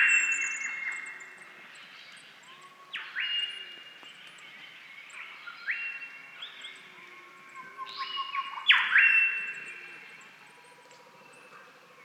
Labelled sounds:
Grey Shrikethrush (Colluricincla harmonica)
- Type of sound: song